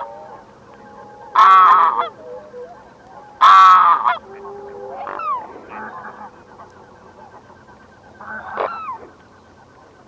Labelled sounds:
Mute Swan (Cygnus olor)